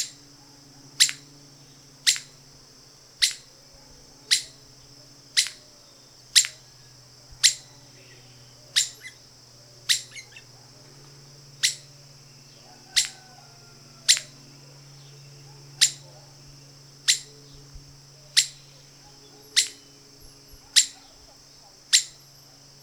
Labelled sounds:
Streaked Flycatcher (Myiodynastes maculatus)
- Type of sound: call